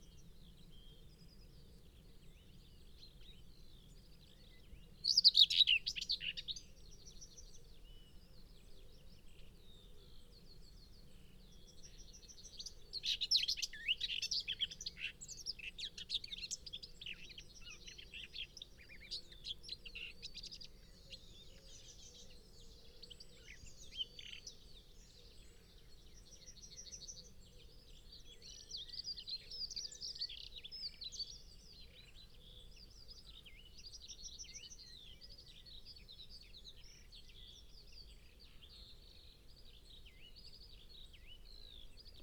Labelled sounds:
Common Whitethroat (Curruca communis)
- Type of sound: song